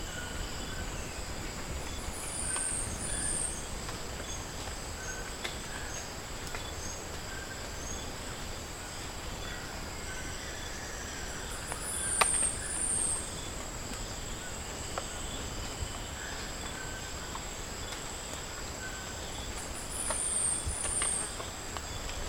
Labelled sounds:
Pectoral Sparrow (Arremon taciturnus)
- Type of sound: song
- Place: Pacajá, Pará, Brazil
- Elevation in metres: 180
- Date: 2018-01-17 07:30